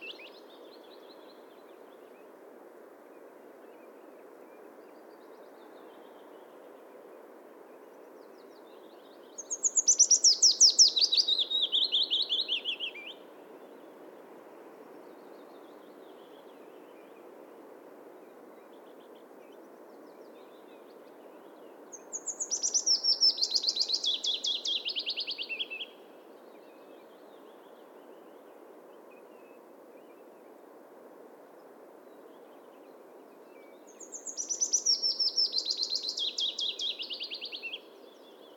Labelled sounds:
Willow Warbler (Phylloscopus trochilus)
- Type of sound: song